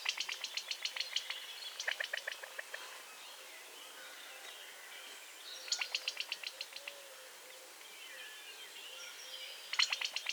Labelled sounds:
California Quail (Callipepla californica)
- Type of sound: call